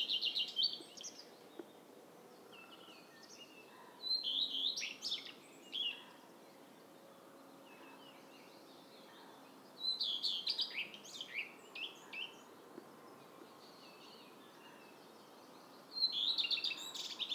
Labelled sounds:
Common Redstart (Phoenicurus phoenicurus)
- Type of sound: song